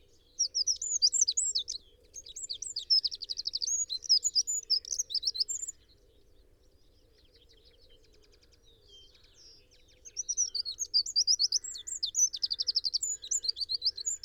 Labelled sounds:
Eurasian Wren (Troglodytes troglodytes)
- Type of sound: song